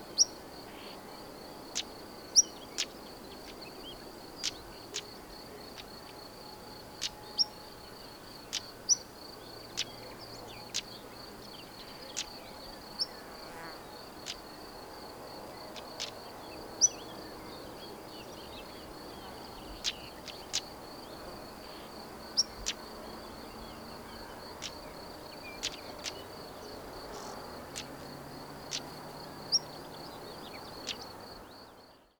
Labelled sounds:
European Stonechat (Saxicola rubicola)
- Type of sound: alarm call